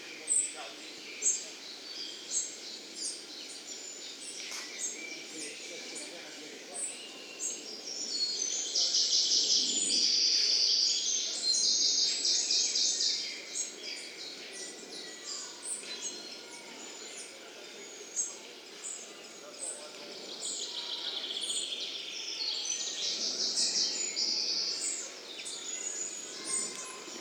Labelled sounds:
Spotted Flycatcher (Muscicapa striata)
- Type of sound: song